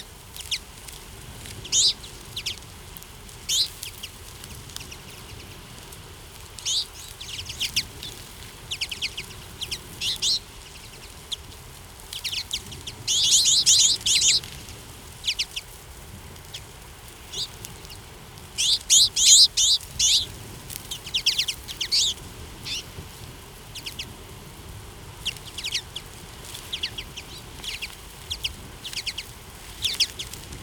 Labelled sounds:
Twite (Linaria flavirostris)
- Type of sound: call